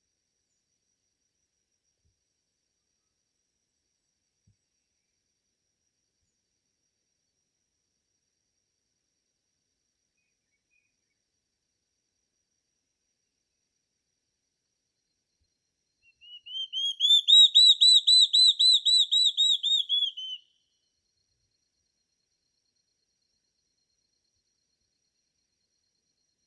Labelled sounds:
Large-tailed Antshrike (Mackenziaena leachii)
- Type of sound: song